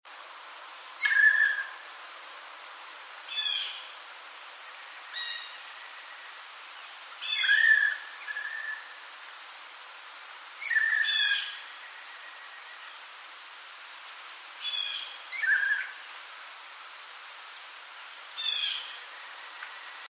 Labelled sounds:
Blue Jay (Cyanocitta cristata)
- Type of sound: call
- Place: Searsport, ME, United States
- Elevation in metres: 10
- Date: 2009-09-06 07:30